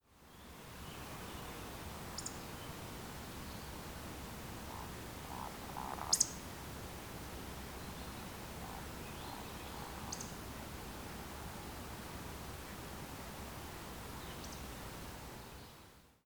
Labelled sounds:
Eurasian Woodcock (Scolopax rusticola)
- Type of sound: song
- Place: Tychy (near Kobiór), pszczyński, śląskie, Poland
- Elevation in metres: 240
- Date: 2020-03-19 04:59